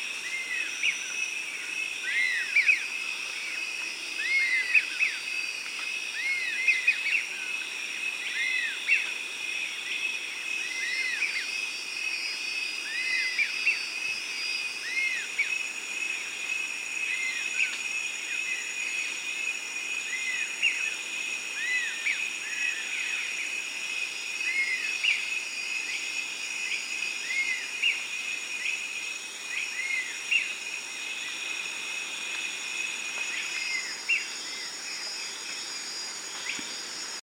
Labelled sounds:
White-rumped Sirystes (Sirystes albocinereus)
- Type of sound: call